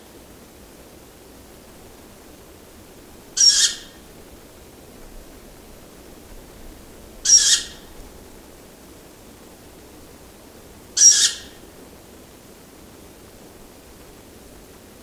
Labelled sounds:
Tawny Owl (Strix aluco)
- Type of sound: begging call